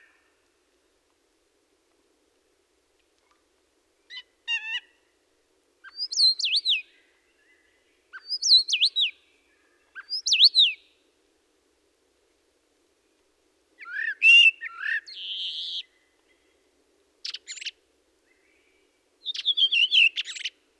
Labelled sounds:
Common Starling (Sturnus vulgaris)
- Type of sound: song